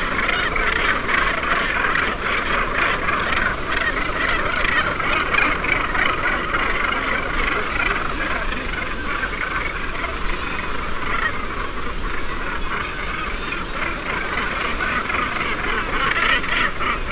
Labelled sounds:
Northern Gannet (Morus bassanus)